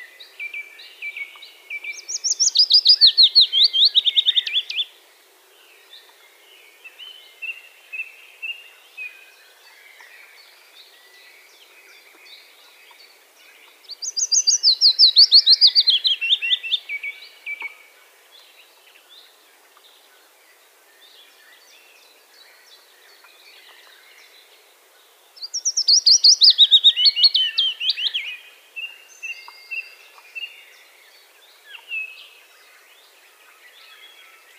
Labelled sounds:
Willow Warbler (Phylloscopus trochilus)
- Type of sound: song